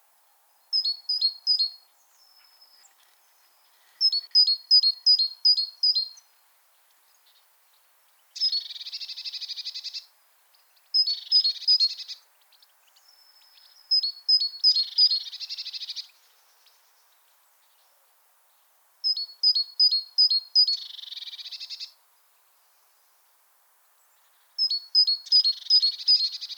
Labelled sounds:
Great Tit (Parus major)
- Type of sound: song
- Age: adult
- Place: Dorfende Stoffen (near Lengenfeld), Oberbayern, Bayern, Germany
- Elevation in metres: 650
- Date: 2022-01-18 10:37
- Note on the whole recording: this full moon day all Great Tits seem to sing - I heard at least fifteen singing along my way from Hagenheim to Pitzling. This here sings in the trees and bushes around a big barn